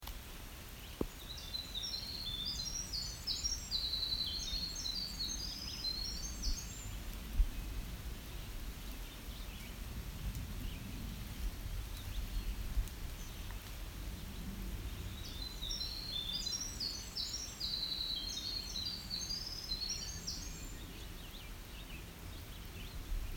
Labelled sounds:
Winter Wren (Troglodytes hiemalis)
- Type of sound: song
- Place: New York (near Ticonderoga), Essex County, New York, United States
- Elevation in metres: 480
- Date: 2017-07-15 09:00
- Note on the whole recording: Recorded on iPhone7 via Røde Rec, amplified on GarageBand. Individual heard singing from area of Pine and Oak trees alongside Lost Pond in Pharaoh Lake Wilderness. Field conditions: Partly cloudy, no wind, high 70s (F)